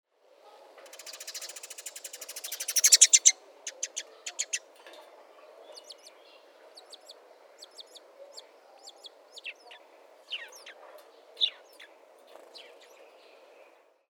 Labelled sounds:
Eurasian Tree Sparrow (Passer montanus)
- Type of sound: call, flight call
- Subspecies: saturatus
- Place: Tianlin Community, Shanghai, China
- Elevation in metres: 10
- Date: 2021-06-27 18:30